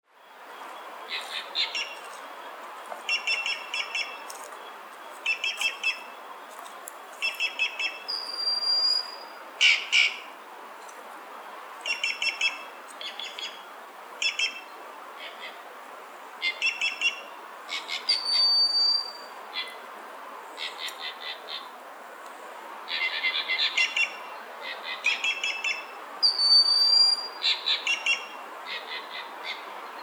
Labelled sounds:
Inca Jay (Cyanocorax yncas)
- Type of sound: alarm call
- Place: Parque Regional Natural Ucumarí, La Pastora, Risaralda, Colombia
- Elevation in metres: 2500
- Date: 2017-02-07 17:21
- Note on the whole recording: Large group mobbing a Buteo platypterus (see XC375463). Habitat: secondary forest